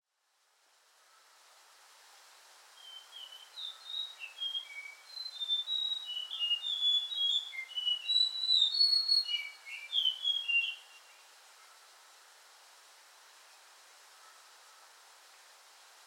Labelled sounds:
Blue Whistling Thrush (Myophonus caeruleus)
- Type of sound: song
- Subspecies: temminckii
- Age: adult
- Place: Ekologiälyq (near Almaty), Karasay District, Almaty Province, Kazakhstan
- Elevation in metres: 1400
- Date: 2023-06-12 04:00